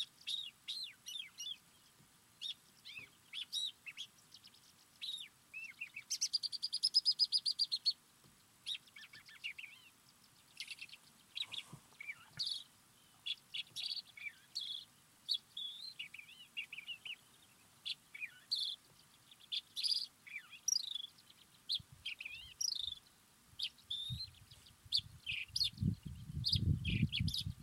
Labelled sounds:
Melodious Lark (Mirafra cheniana)